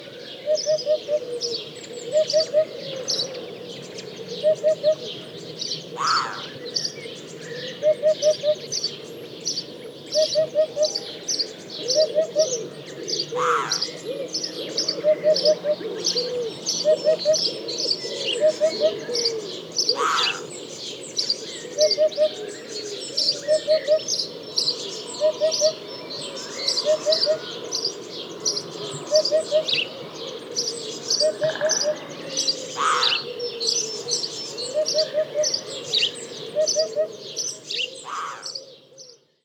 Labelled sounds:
Eurasian Hoopoe (Upupa epops)
- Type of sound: call, song
- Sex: male
- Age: adult
- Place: Chassey, Côte-d'Or, Bourgogne-Franche-Comté, France
- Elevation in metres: 311
- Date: 2020-04-15 09:14